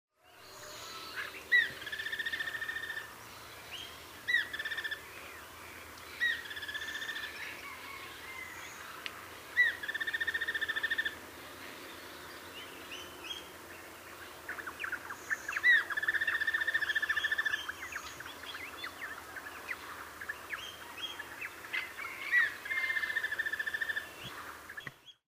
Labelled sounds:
Northern White-fringed Antwren (Formicivora intermedia)
- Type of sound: call
- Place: Ecoparque Los Besotes, Valledupar, Cesar, Colombia
- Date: 2021-11-13 06:00